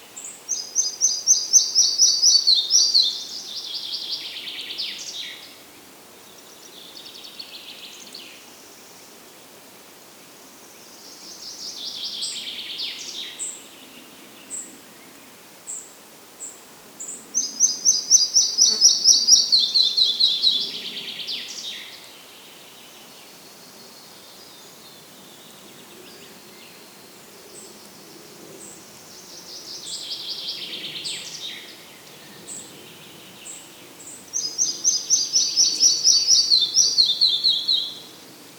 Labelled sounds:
Red-breasted Flycatcher (Ficedula parva)